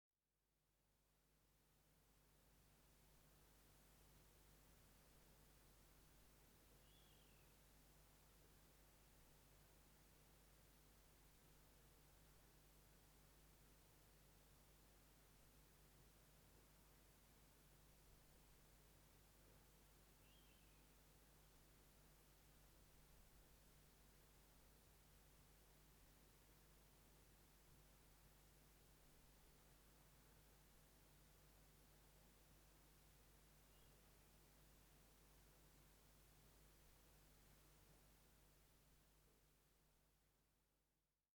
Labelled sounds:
Water Rail (Rallus aquaticus)
- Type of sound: nocturnal flight call
- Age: adult
- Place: Rùm, Highland Council, Scotland, United Kingdom
- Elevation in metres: 10
- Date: 2022-04-27 02:54